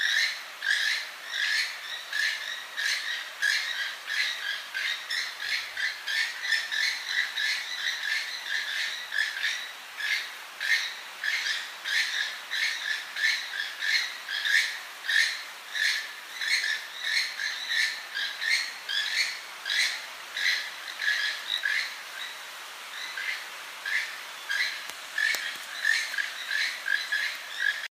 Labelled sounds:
Keel-billed Toucan (Ramphastos sulfuratus)
- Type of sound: call